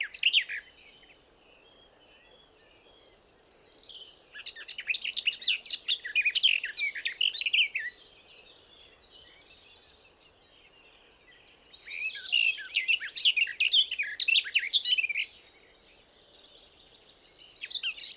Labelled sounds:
Garden Warbler (Sylvia borin)
- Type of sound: song